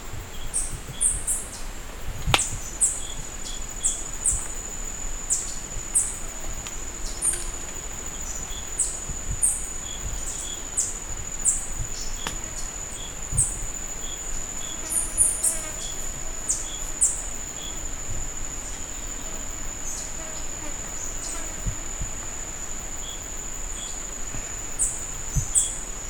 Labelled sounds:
Yellow-green Tanager (Bangsia flavovirens)
- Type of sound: call
- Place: Reserva Natural Comunitaria Indigena Awà La Nutria Piman, Barbacoas, Nariño, Colombia
- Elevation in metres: 750
- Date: 2021-01-14 11:39